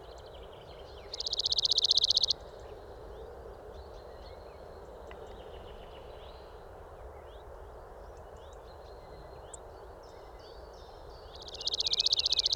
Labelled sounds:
Cirl Bunting (Emberiza cirlus)